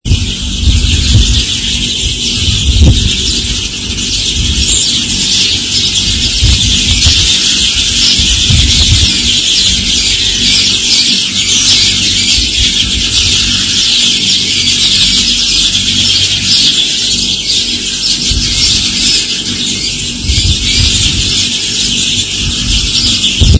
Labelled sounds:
Italian Sparrow (Passer italiae)
- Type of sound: call
- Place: Rethimno (near Kalipso), Crete, Decentralized Administration of Crete, Greece
- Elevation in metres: 20
- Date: 2022-08-08 19:00